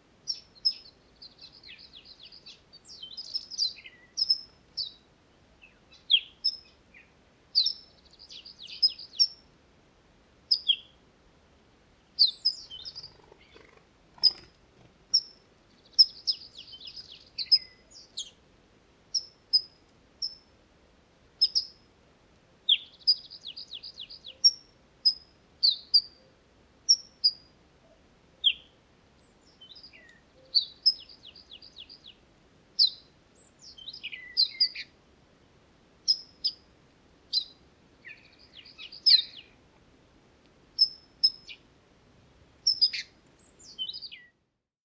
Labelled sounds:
Ortolan Bunting (Emberiza hortulana)
- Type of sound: call
- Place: Hössjö, Umeå, Västerbottens län, Sweden
- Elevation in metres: 80
- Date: 2020-05-22 17:00
- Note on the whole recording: Unattended recording at breeding locality